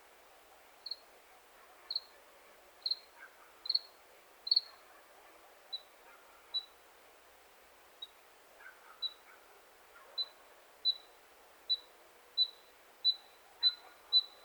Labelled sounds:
Bluethroat (Luscinia svecica)
- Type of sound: song